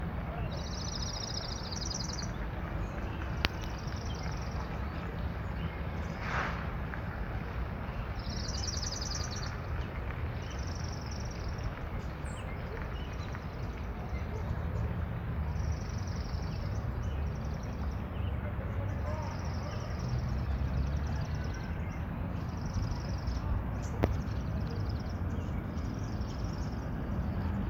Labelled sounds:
Dark-eyed Junco (Junco hyemalis)
- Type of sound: song
- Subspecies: hyemalis
- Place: Bethlehem, Northampton County, Pennsylvania, United States
- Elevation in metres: 90
- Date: 2021-03-27 17:11
- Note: Several counter singing, among group of about a dozen